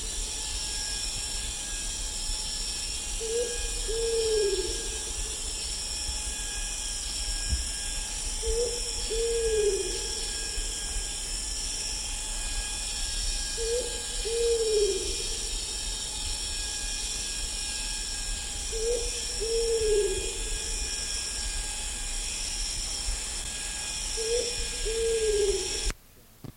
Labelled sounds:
Bornean Ground Cuckoo (Carpococcyx radiceus)
- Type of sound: song